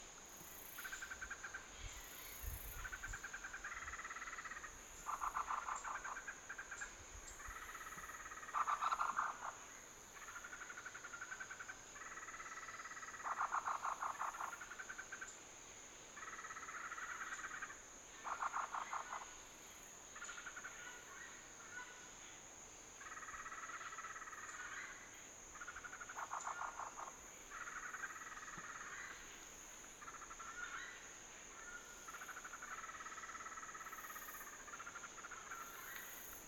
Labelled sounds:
Bolivian Slaty Antshrike (Thamnophilus sticturus)
- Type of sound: call, duet, subsong
- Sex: female, male
- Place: Guarayos, Departamento de Santa Cruz, Bolivia
- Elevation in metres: 260
- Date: 2021-05-03 10:12